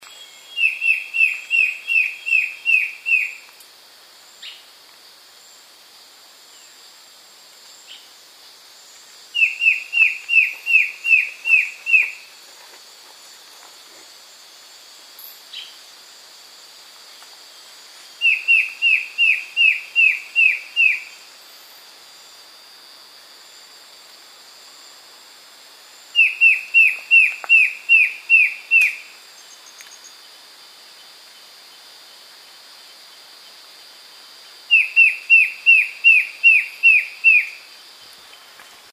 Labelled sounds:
Black-headed Antbird (Percnostola rufifrons)
- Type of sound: song
- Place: Brownsweg, Brokopondo, Suriname
- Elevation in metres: 480
- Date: 2017-11-13 10:00